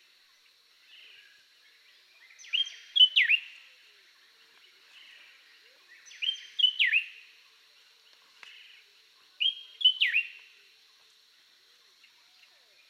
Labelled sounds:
Kretschmer's Longbill (Macrosphenus kretschmeri)
- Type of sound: song